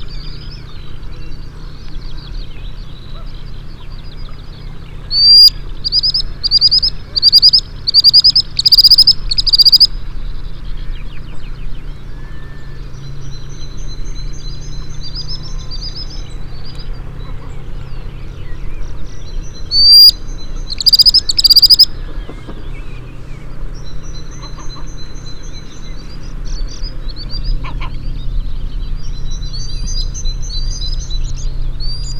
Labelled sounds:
Common Sandpiper (Actitis hypoleucos)